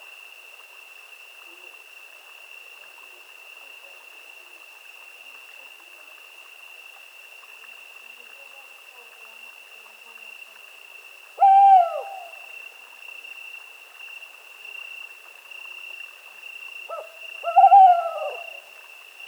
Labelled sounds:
Tawny Owl (Strix aluco)
- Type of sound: call